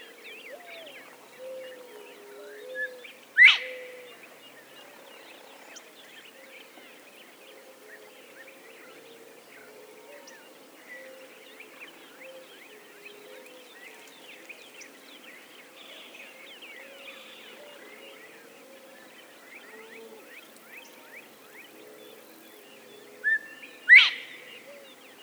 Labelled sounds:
Northern Bobwhite (Colinus virginianus)
- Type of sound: song